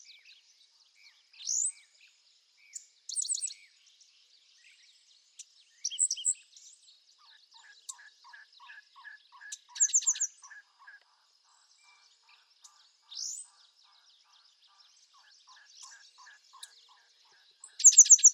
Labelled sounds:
Five-striped Sparrow (Amphispizopsis quinquestriata)
- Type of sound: song